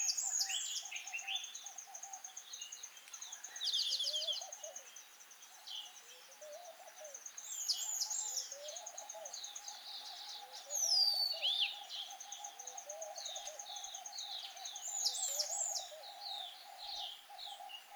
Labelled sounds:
Northern Black Flycatcher (Melaenornis edolioides)
- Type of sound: song